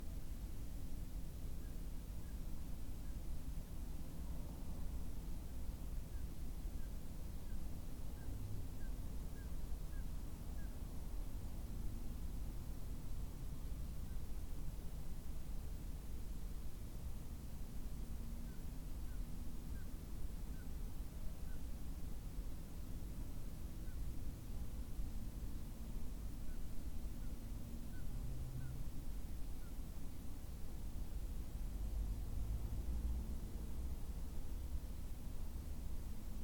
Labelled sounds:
Common Scoter (Melanitta nigra)
- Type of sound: nocturnal flight call
- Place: Great Britain (near Skelmanthorpe), West Yorkshire, England, United Kingdom
- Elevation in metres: 160
- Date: 2021-04-04 01:17